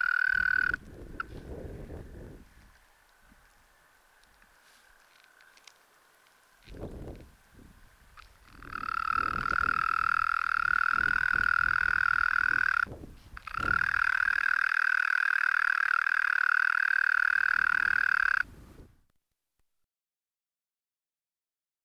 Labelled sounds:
European mole cricket (Gryllotalpa gryllotalpa)
- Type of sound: song